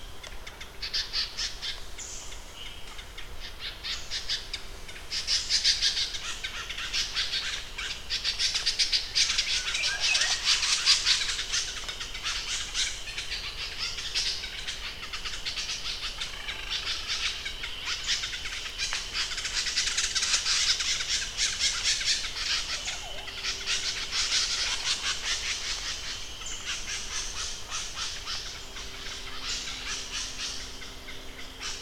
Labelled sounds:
Red-throated Ant Tanager (Habia fuscicauda)
- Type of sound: call